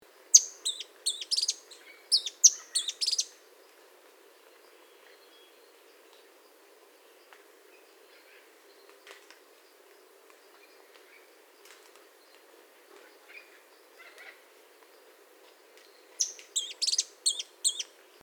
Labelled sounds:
Unadorned Flycatcher (Myiophobus inornatus)
- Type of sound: song
- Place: Abra Maruncunca, Puno, Peru
- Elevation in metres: 2050
- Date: 2009-11-08 07:00